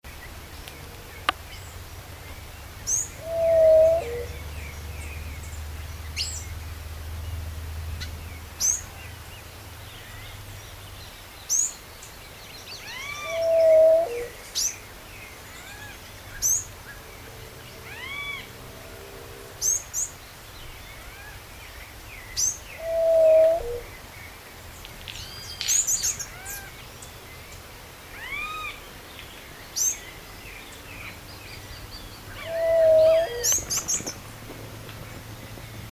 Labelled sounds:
White-tipped Dove (Leptotila verreauxi)
- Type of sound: song
- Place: Reserva Ecológica de Guapi Açu (REGUA), RJ, Brazil
- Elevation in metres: 30
- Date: 2017-11-02 16:30
- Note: ID certainty 95%, never got a good look but bird had white outer tail tips and was a medium sized grayish dove when seen flying away. Asked the local expert guide at REGUA, Adilei, and he was sure it was White-tipped. In early successional scrubby vegetation about 30ft away